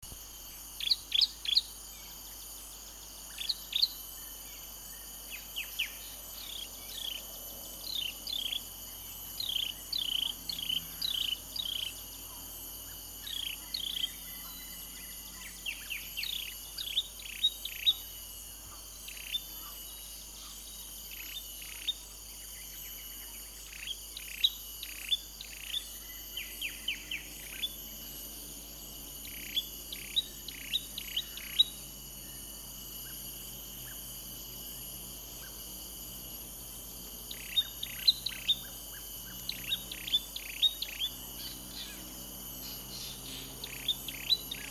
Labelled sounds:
Dark-necked Tailorbird (Orthotomus atrogularis)
- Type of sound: call
- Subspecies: atrogularis
- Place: Banding Dam area, logging road, Perak, Malaysia
- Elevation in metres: 322
- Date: 2010-09-04 09:00
- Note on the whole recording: not seen well. The vocalisations of this species are incredibly varied